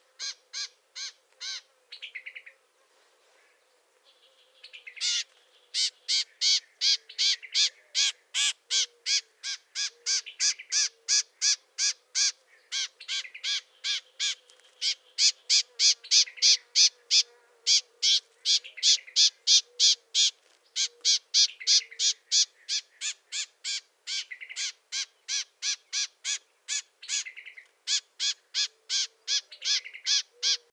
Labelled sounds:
White-eyed Vireo (Vireo griseus)
- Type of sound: call